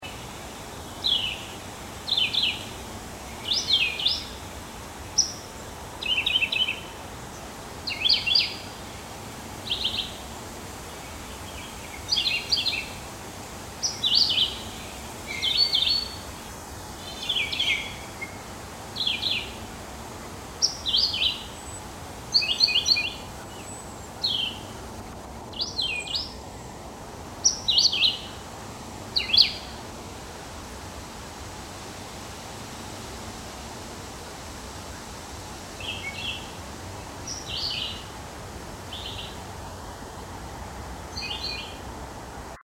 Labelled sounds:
Northern Mockingbird (Mimus polyglottos)
- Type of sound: song
- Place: Hamilton, Hamilton Division, Ontario, Canada
- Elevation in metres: 100
- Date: 2018-06-10 12:30
- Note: Some wind noise and background children's voices filtered